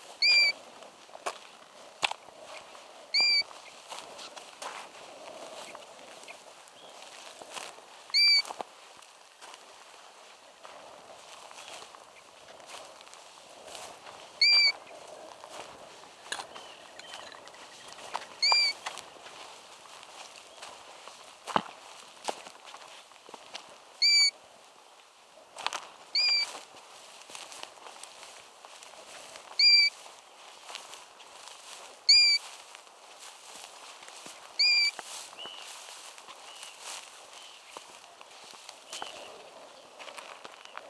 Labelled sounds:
European Golden Plover (Pluvialis apricaria)
- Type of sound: alarm call